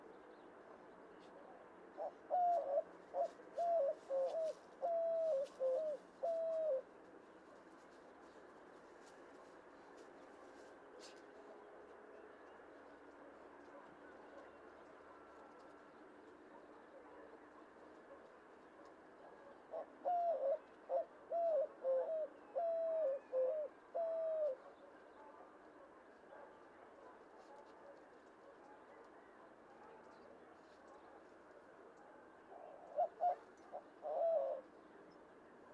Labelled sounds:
White-winged Dove (Zenaida asiatica)
- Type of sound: song
- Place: San agustin Etla, Pequeña colina, Mexico
- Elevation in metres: 1700
- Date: 2021-01-04 07:30
- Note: wildtronics mono amplifed Tascam Dr05